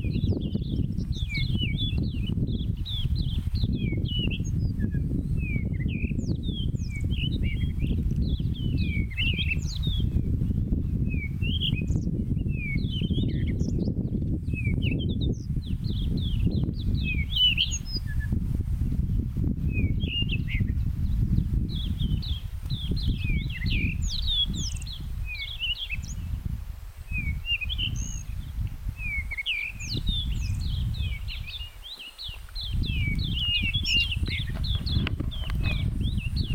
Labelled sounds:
Cape Robin-Chat (Cossypha caffra)
- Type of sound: song